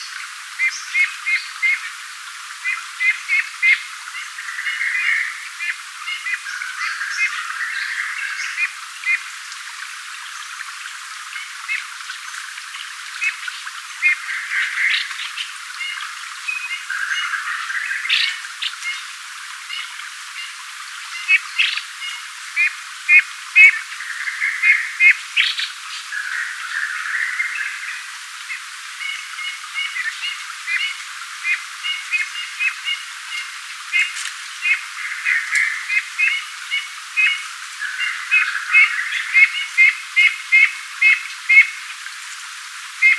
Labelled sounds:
Tanzanian Illadopsis (Illadopsis distans)
- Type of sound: call
- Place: Suni camp, Chita Forest, southern Udzungwa Scarp, Tanzania
- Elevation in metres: 1502
- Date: 2019-07-14 14:45